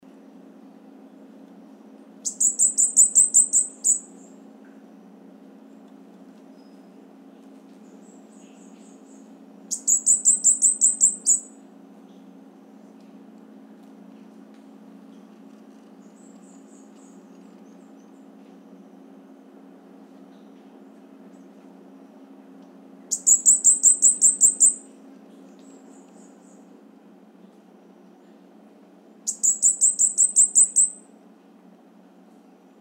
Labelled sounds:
Orange-bellied Flowerpecker (Dicaeum trigonostigma)
- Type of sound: song
- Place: Island Yoga Retreat Center, Ko Yao Noi Island, Thailand
- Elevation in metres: 10
- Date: 2016-02-03 14:38
- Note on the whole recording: Extended cut of vocal bird near retreat cabins on main grounds, singing from atop short trees. Noise below 100 Hz filtered to remove E-M hum